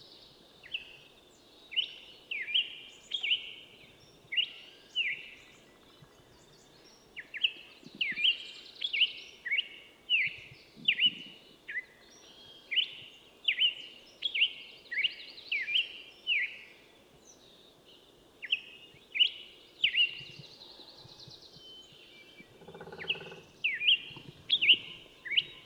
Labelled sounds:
Hepatic Tanager (Piranga hepatica)
- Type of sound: song